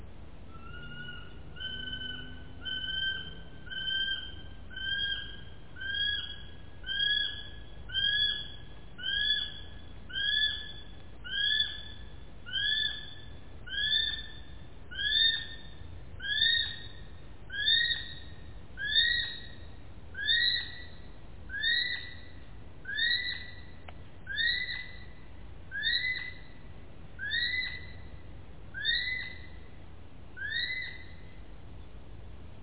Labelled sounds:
North Island Brown Kiwi (Apteryx mantelli)